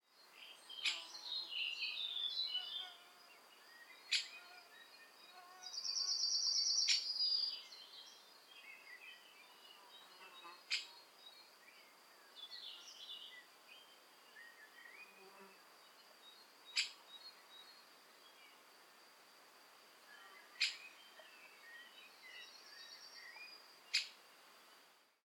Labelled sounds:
Great Spotted Woodpecker (Dendrocopos major)
- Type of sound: call
- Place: Noteć Forest, Greater Poland Voivodeship, Poland
- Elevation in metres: 70
- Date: 2022-06-10 18:00
- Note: open area with rare bushes & trees